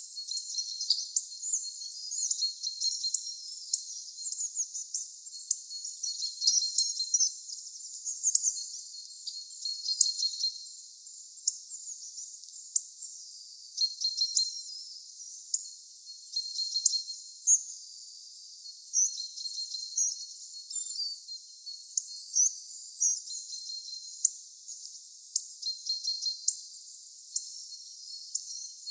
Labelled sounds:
Hawfinch (Coccothraustes coccothraustes)